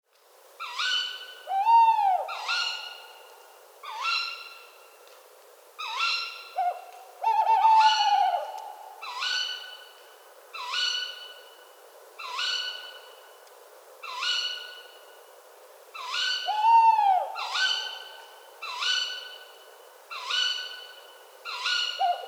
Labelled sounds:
Tawny Owl (Strix aluco)
- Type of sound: call, song
- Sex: female, male
- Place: Saint-Nicolas-lès-Cîteaux, Côte-d'Or, Burgandy, France
- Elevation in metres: 220
- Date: 2013-12-30 18:30